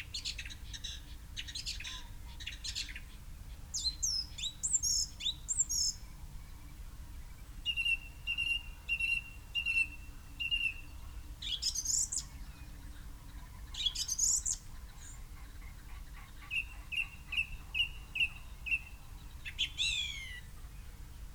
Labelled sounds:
Song Thrush (Turdus philomelos)
- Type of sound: song